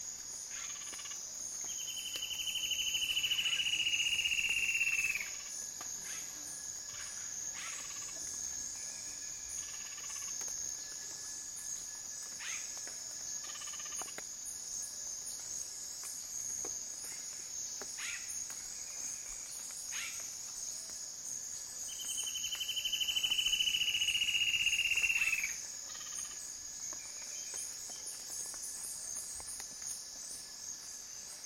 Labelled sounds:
White-browed Antbird (Myrmoborus leucophrys)
- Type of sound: song
- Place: Saul, St Laurent Du Maroni, French Guiana
- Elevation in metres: 210
- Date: 2012-09-16 06:47